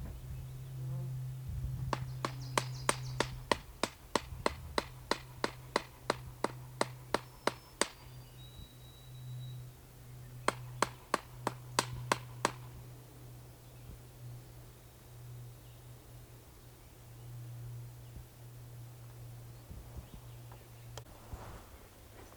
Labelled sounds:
White-throated Sparrow (Zonotrichia albicollis)
- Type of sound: song